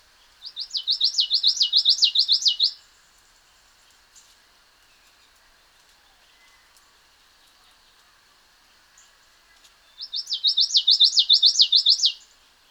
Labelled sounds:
Hooded Yellowthroat (Geothlypis nelsoni)
- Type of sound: song
- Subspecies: karlenae
- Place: Botanical Garden UNAM, Mexico
- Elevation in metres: 2300
- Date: 2019-06-01 09:00